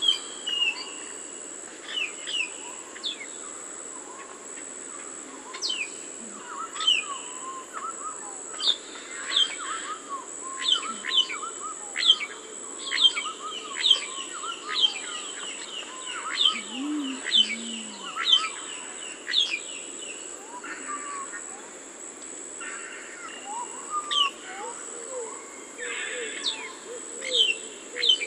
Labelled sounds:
Red-cheeked Parrot (Geoffroyus geoffroyi)
- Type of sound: call